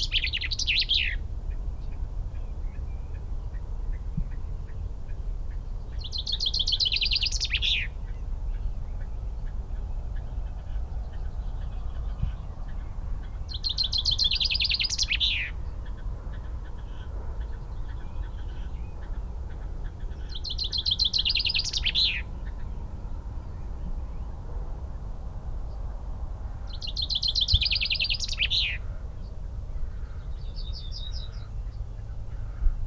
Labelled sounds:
Common Chaffinch (Fringilla coelebs)